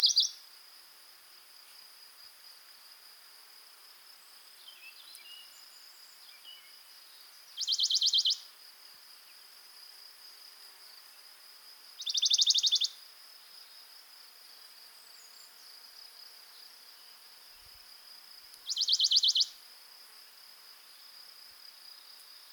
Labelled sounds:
Western Bonelli's Warbler (Phylloscopus bonelli)
- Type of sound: call, song
- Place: Estana, Montellà i Martinet, Cerdanya, Lleida, Catalunya, Spain
- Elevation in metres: 1400
- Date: 2018-06-08 16:15